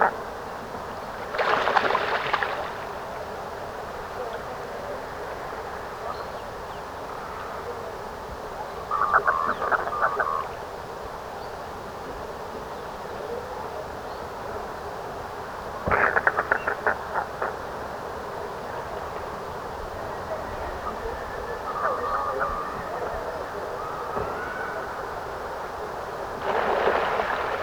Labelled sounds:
Common Merganser (Mergus merganser)
- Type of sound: call